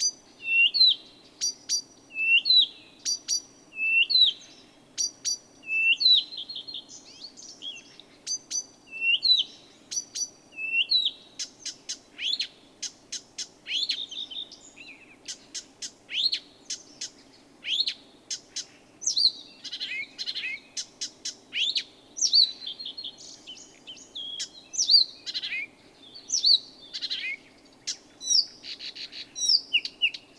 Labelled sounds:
Blyth's Reed Warbler (Acrocephalus dumetorum)